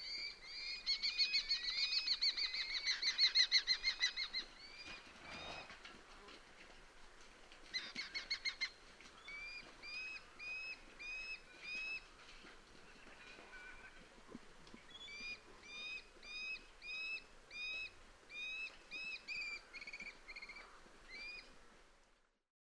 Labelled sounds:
Red-footed Falcon (Falco vespertinus)
- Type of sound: call